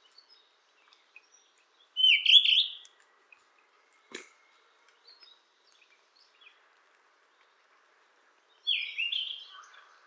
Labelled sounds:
Yellow-rumped Flycatcher (Ficedula zanthopygia)
- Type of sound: song